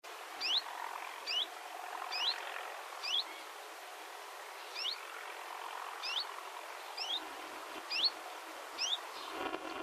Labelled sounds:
Common Chiffchaff (Phylloscopus collybita)
- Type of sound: call
- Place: corredor del guadaíra, sevilla, andalucía, Spain
- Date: 2015-04-02
- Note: Little river with tamarix and another vegetation. Near it degenerated habitat and aerials. En una plantación de colza. Un pequeño río rodeado de vegetación principalmente de tarays. cerca de allí hay eriales y hábitat deteriorado